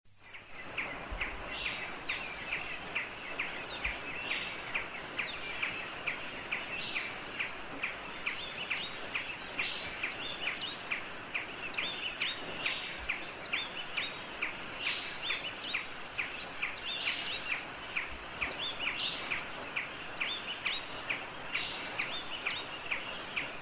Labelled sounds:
Rufous-vented Tapaculo (Scytalopus femoralis)
- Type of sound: song
- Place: Gocta, near Chachapoyas, Amazonas, Peru
- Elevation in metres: 1650
- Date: 2006-05-29 06:30
- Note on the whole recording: Not 100% sure about ID